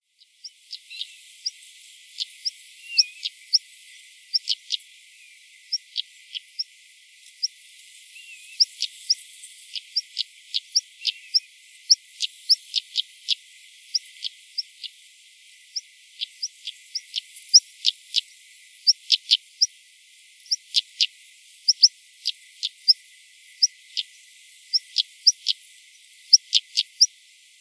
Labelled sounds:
European Stonechat (Saxicola rubicola)
- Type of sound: alarm call
- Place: Germany Fieler Moor-West, Dithmarschen, Schleswig-Holstein, Germany
- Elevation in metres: 0
- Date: 2013-05-31 17:22